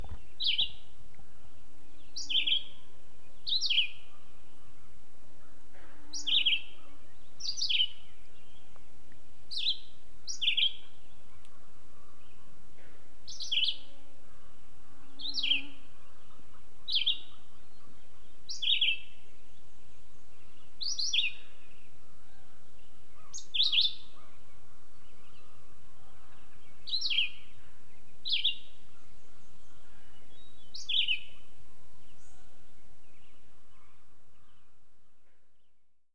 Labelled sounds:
Red-eyed Vireo (Vireo olivaceus)
- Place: INT Jenkins complex, East ponds trail, Canada
- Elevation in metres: 40
- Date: 2020-06-28 05:55